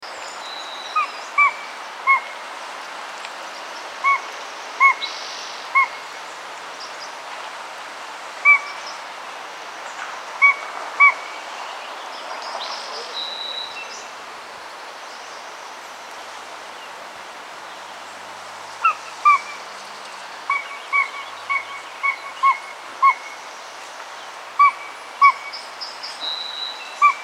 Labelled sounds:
Pied-billed Grebe (Podilymbus podiceps)
- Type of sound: call
- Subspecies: podiceps
- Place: Pinto Lake, Watsonville, Santa Cruz County, California, United States
- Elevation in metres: 30
- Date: 2015-05-18 13:55